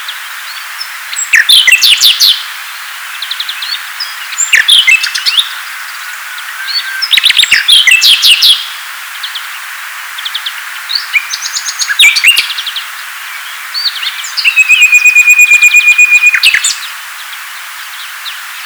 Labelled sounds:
Common Nightingale (Luscinia megarhynchos)
- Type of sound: song